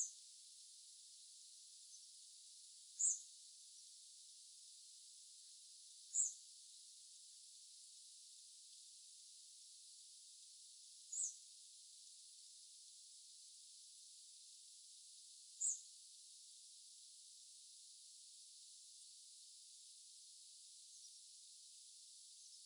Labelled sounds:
Hawfinch (Coccothraustes coccothraustes)
- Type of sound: call